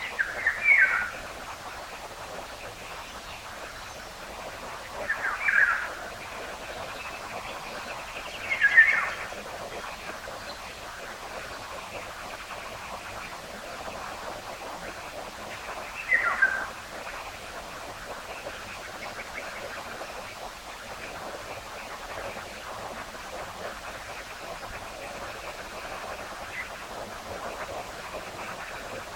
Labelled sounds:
Eurasian Golden Oriole (Oriolus oriolus)
- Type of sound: song